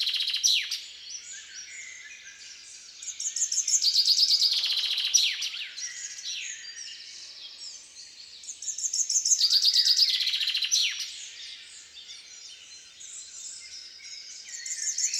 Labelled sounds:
Common Chaffinch (Fringilla coelebs)
- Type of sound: song